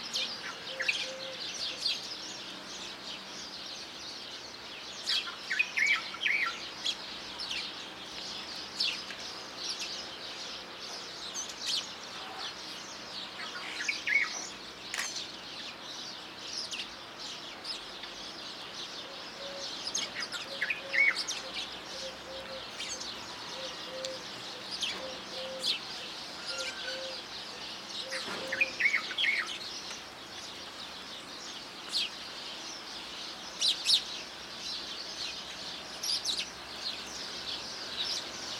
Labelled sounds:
Cape Verde Warbler (Acrocephalus brevipennis)
- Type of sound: song